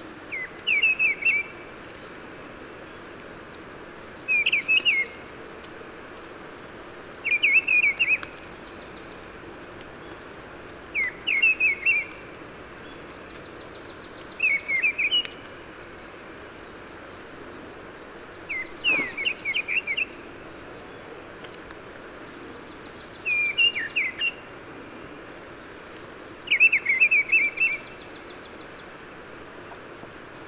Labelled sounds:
Mistle Thrush (Turdus viscivorus)
- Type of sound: song